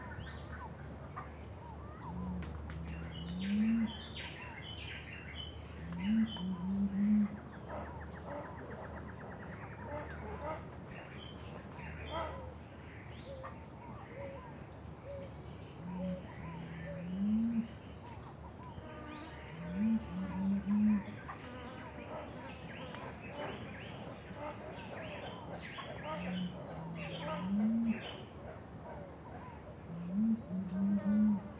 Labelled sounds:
Crestless Curassow (Mitu tomentosum)
- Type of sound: song
- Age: adult
- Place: Reserva Patevaca, Finca Pastora, Arauca, Colombia
- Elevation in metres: 130
- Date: 2022-11-06 06:19
- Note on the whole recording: Feeding secretively along a well-vegetated river, in the wet mud close to the river edge. Calling at less than 15m away, and eventually appeared in full view about 6m from me. Yellow-knobbed Curassow were seen feeding on the other side of the river about 20m away